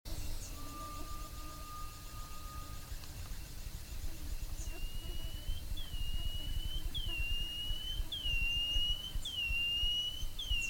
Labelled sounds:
Banded Antbird (Dichrozona cincta)
- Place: PNN Chiribiquete, sararamano, Colombia
- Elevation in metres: 350
- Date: 2000-01-04